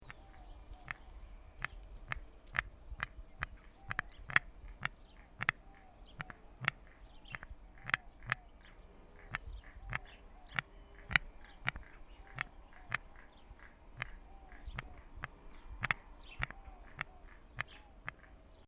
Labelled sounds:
Horned Guan (Oreophasis derbianus)
- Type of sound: alarm call
- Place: africam Safari, Puebla, mexico
- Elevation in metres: 1600
- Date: 2006-06-08 10:10
- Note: captive bird